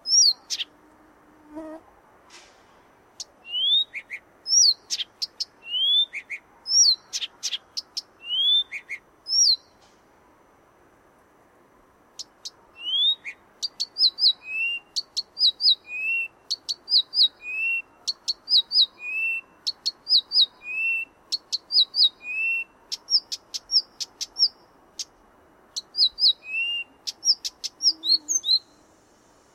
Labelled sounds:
Blyth's Reed Warbler (Acrocephalus dumetorum)
- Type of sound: song